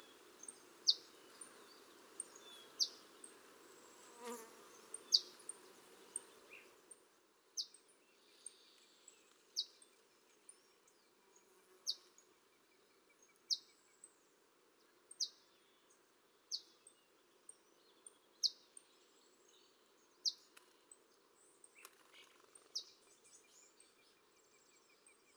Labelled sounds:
Rufous-collared Sparrow (Zonotrichia capensis)
- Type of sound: call
- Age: adult
- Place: Carrasco, Cochabamba Department, Bolivia
- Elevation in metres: 3100
- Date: 2023-12-29 09:02